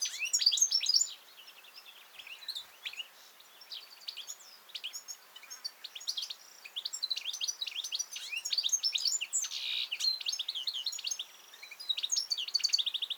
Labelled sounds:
European Goldfinch (Carduelis carduelis)